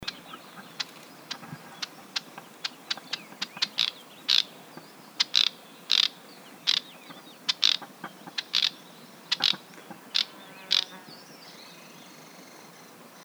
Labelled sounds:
Brown Bush Warbler (Locustella luteoventris)
- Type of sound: call
- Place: Longcanggou, Yingjing, Sichuan, China
- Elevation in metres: 2430
- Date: 2014-05-30 16:59